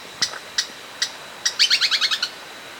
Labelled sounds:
Black-and-white Tody-Flycatcher (Poecilotriccus capitalis)
- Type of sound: call
- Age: adult
- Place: Quebrada Mishquiyacu, Moyobamba, San Martin, Peru
- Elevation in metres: 1100
- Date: 2013-08-08 09:00